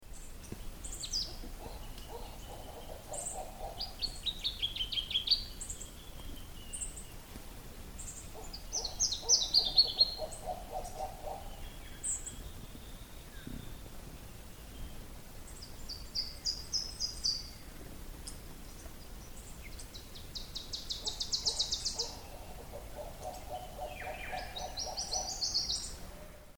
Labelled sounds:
Brown Woodland Warbler (Phylloscopus umbrovirens)
- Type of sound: call, song
- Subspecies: umbrovirens
- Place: Menagesha National Forest, Ethiopia
- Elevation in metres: 2600
- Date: 2010-12-18 9:45